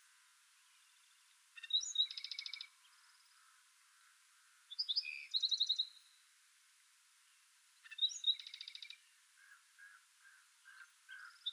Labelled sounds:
Black-throated Sparrow (Amphispiza bilineata)
- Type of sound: song